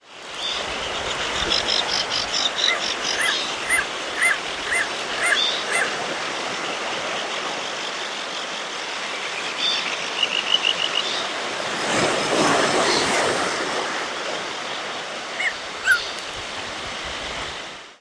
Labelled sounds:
Crested Auklet (Aethia cristatella)
- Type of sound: call
- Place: St. Paul Island, Alaska, United States
- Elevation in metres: 15
- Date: 2012-06-20 11:29